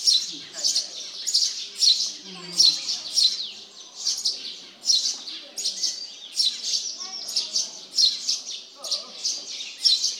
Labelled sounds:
Eurasian Tree Sparrow (Passer montanus)
- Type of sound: call